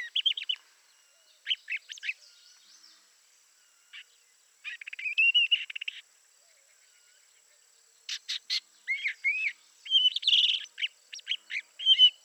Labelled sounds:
Crissal Thrasher (Toxostoma crissale)